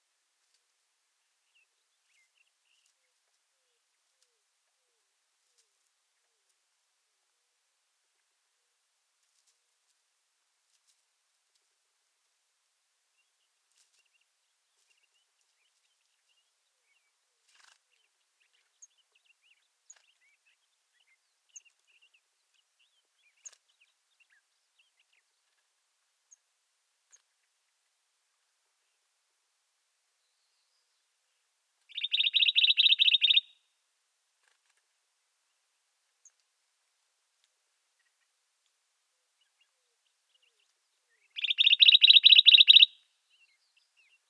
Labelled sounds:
Juniper Titmouse (Baeolophus ridgwayi)